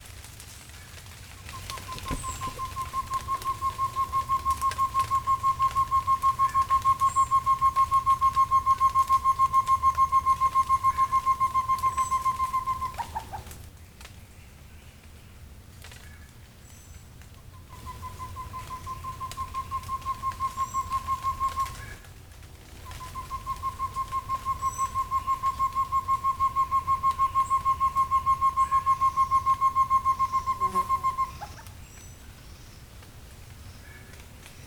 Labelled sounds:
Short-tailed Antthrush (Chamaeza campanisona)
- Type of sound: song
- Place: Cotia, São Paulo, Brazil
- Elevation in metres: 900
- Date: 2016-08-29 07:30